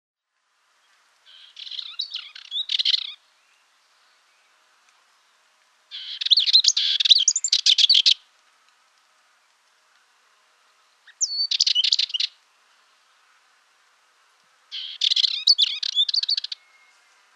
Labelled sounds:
Dartford Warbler (Curruca undata)
- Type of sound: song
- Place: São Lourenço, Setúbal, Setúbal, Portugal
- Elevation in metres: 320
- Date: 2018-05-02 17:00